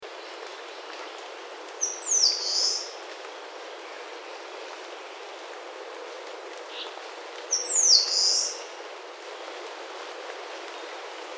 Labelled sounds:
Eastern Crowned Warbler (Phylloscopus coronatus)
- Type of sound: song
- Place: Sounkyo area, Kamikawa, Hokkaido Prefecture, Japan
- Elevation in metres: 600
- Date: 2012-06-22 08:44
- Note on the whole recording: Same bird as XC155745, XC155747